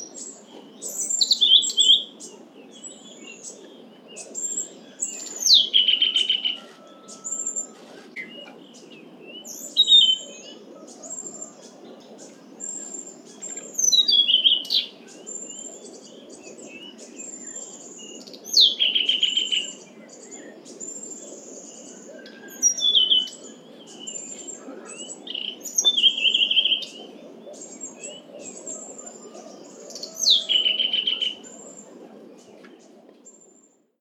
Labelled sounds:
Blue-throated Blue Flycatcher (Cyornis rubeculoides)
- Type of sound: subsong